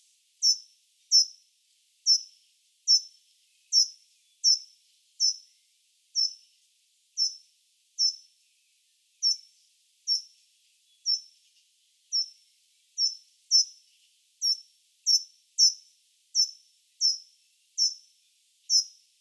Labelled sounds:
Dunnock (Prunella modularis)
- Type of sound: call
- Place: Maarssen, Maarssen, Utrecht, Netherlands
- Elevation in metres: 0
- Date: 2014-05-30 19:45